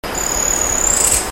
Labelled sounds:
Golden-crowned Spadebill (Platyrinchus coronatus)
- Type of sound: song
- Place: Tafelberg, Suriname
- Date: 2005-03-29